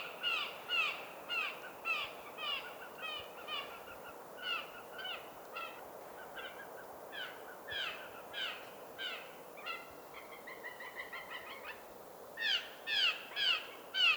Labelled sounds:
Blue Jay (Cyanocitta cristata)
- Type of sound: call